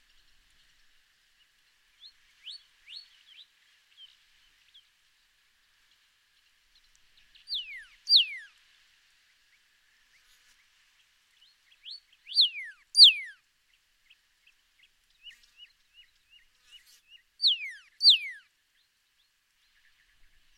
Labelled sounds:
Pyrrhuloxia (Cardinalis sinuatus)
- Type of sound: song